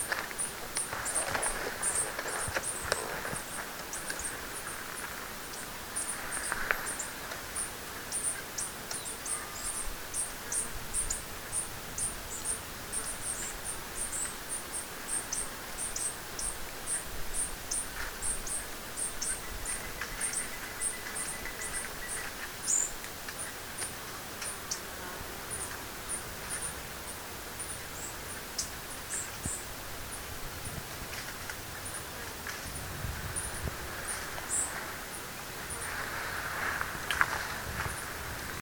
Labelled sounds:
Moustached Brushfinch (Atlapetes albofrenatus)
- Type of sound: alarm call
- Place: Laguna Las Coloradas, Gachantivá, Boyacá, Colombia
- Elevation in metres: 2400
- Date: 2017-09-07 09:28
- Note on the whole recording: I saw six individuals very active emitting this calls